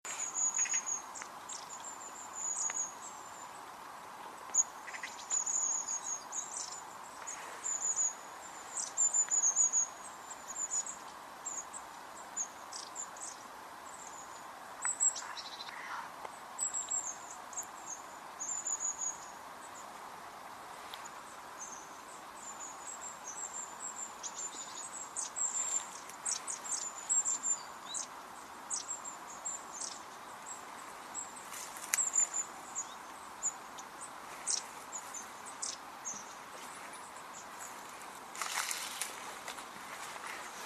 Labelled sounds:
Long-tailed Tit (Aegithalos caudatus)
- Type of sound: flight call
- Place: Neuenheimer Feld, Rhein-Neckar-Kreis (near Heidelberg), Karlsruhe, Baden-Württemberg, Germany
- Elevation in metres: 110
- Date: 2018-12-28 14:59
- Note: The recording was made on the bank of the Nekar when a flock of more than fifty Aegithalos caudatus crossed the river into the trees on the bank where I stood